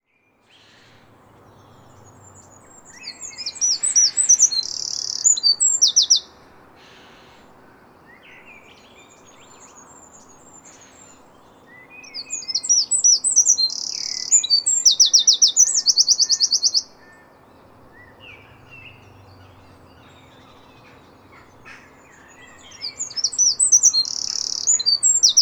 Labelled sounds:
Eurasian Wren (Troglodytes troglodytes)
- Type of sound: song
- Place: Earlham Park, Norwich, Norfolk, United Kingdom
- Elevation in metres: 30
- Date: 2017-04-30 05:47